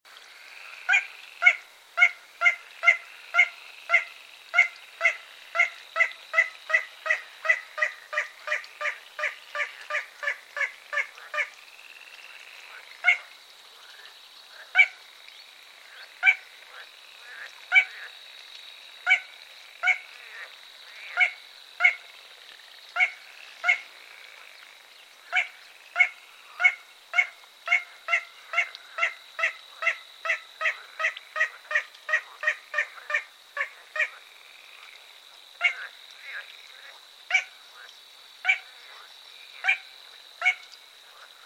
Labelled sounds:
Little Crake (Zapornia parva)
- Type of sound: song
- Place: Narew National Park, Poland
- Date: 2012-07-01